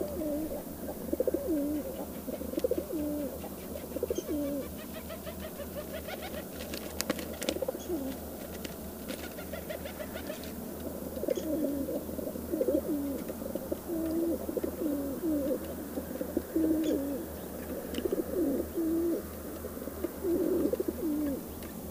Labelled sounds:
Rock Dove (Columba livia)